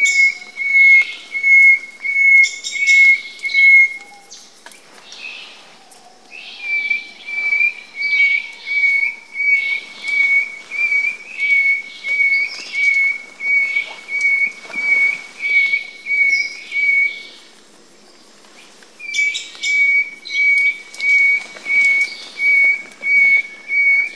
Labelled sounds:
Rondonia Bushbird (Clytoctantes atrogularis)